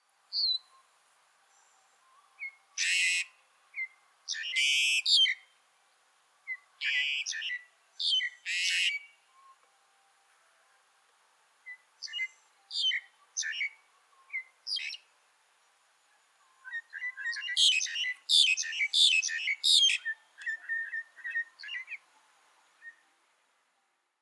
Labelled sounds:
Black-collared Starling (Gracupica nigricollis)
- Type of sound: song
- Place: Nong Pen, Vientiane Prefecture, Laos
- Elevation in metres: 170
- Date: 2020-12-06 08:30
- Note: Same as XC607348, after the birds moved to another tree a bit closer by